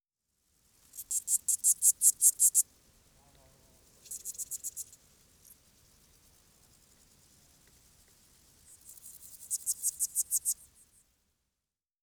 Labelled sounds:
Mieg's Saddle Bush-cricket (Neocallicrania miegii)
- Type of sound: calling song
- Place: Monton de Trigo, Segovia, Castilla y León, Spain
- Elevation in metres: 2000
- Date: 2017-07-14 16:25